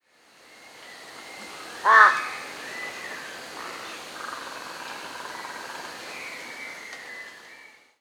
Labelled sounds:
Large-billed Crow (Corvus macrorhynchos)
- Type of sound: call
- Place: Khlong Suan, Khlong Saeng Wildlife Sanctuary, Suratthani Province, Thailand
- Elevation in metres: 110
- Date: 2016-03-10 06:50